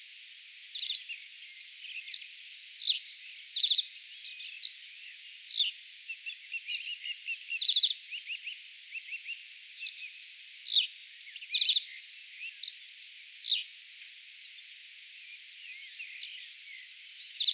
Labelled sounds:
Common Reed Bunting (Emberiza schoeniclus)
- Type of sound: song
- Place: Brandenburg (near Zehdenick), Brandenburg, Germany
- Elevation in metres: 50
- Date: 2017-03-11 18:00